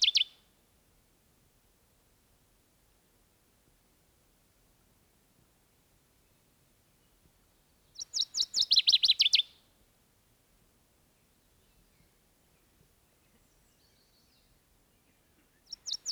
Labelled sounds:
Northern Waterthrush (Parkesia noveboracensis)
- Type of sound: song